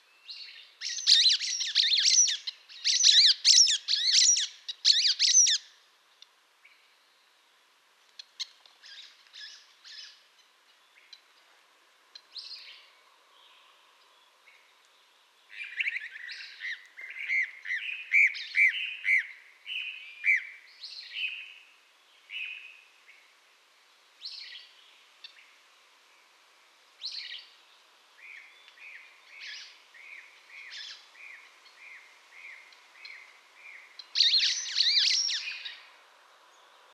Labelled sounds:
Sulphur-bellied Flycatcher (Myiodynastes luteiventris)